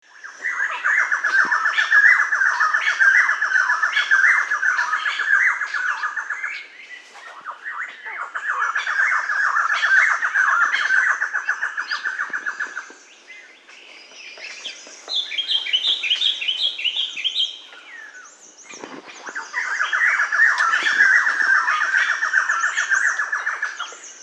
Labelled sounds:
Rufous-cheeked Laughingthrush (Garrulax castanotis)
- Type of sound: call
- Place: Jianfengling Nature Reserve, Hainan Island, China
- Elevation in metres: 950
- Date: 2022-02-15 08:00